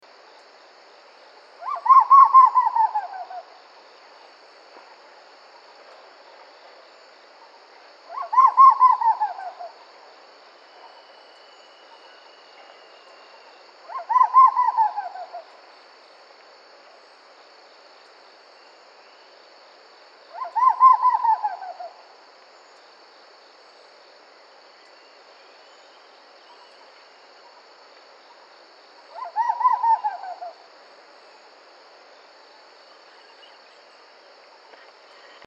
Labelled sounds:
Black-billed Koel (Eudynamys melanorhynchus)
- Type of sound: call
- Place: Sulawesi, Lore Lindu, Danau Tambing, Indonesia
- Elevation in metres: 1700
- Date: 2017-08-05 15:24